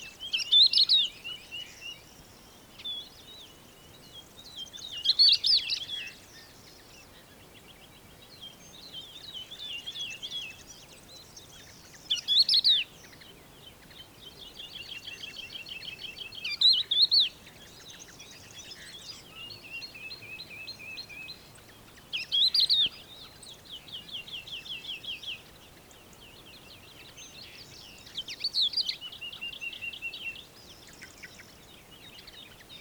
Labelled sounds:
Woodlark (Lullula arborea)
- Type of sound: song